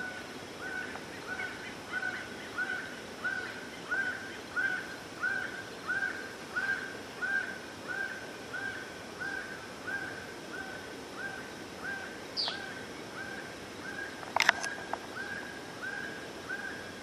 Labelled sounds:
Laughing Falcon (Herpetotheres cachinnans)
- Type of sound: call